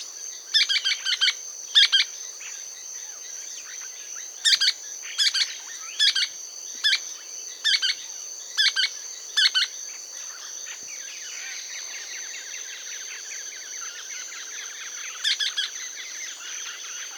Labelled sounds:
Rusty-backed Spinetail (Cranioleuca vulpina)
- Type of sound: call
- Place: Reserva Natural Palmarí, Rio Javarí, AM, Brazil
- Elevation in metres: 80
- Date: 2018-08-21 16:30